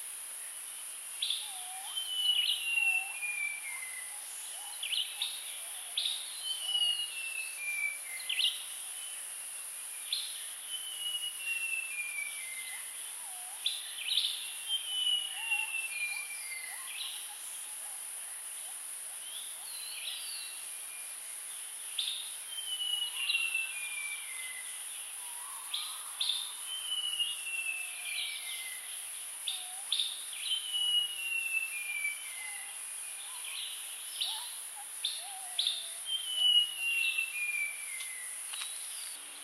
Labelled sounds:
Moustached Babbler (Malacopteron magnirostre)